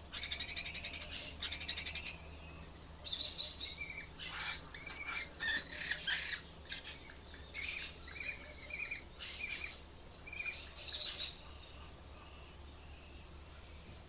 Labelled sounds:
Lesser Kestrel (Falco naumanni)